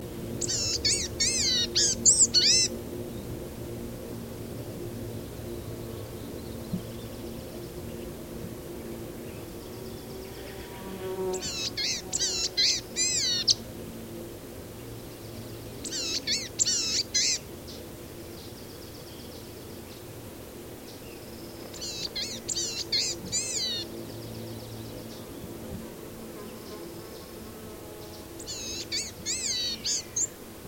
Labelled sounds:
Blue-grey Gnatcatcher (Polioptila caerulea)
- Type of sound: call
- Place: Santa Rosa Road, Santa Rosa Mountains, Riverside County, California, United States
- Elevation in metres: 1900
- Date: 2015-05-03 14:29
- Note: Recorded in canyon live oaks near the boundary between chaparral and the forest. Equipment: Olympus LS-10, Sennheiser ME62 microphone, and a Telinga 22 inch dish. Modifications to the file: cropped